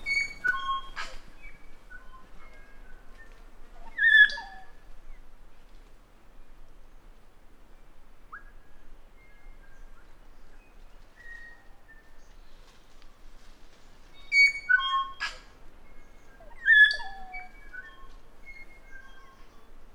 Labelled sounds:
New Zealand Kaka (Nestor meridionalis)
- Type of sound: call